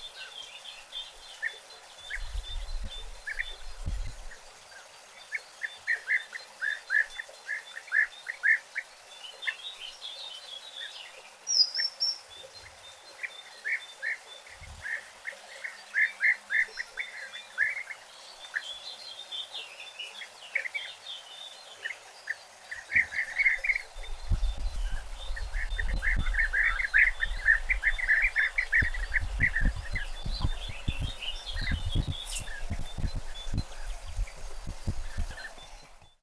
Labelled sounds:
European Bee-eater (Merops apiaster)